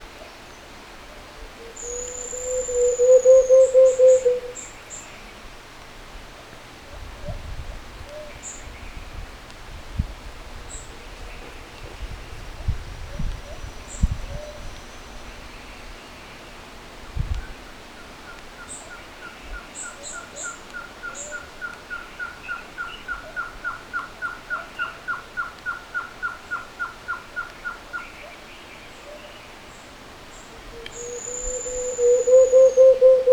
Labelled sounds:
Variegated Antpitta (Grallaria varia)
- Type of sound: song
- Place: Santo André, Santo André, São Paulo, Brazil
- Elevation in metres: 900
- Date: 2019-08-10 08:30